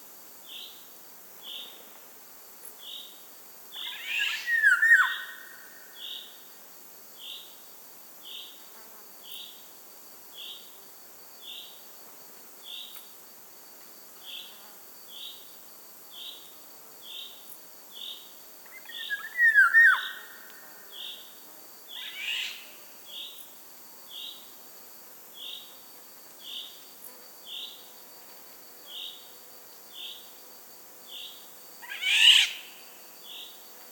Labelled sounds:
Eurasian Golden Oriole (Oriolus oriolus)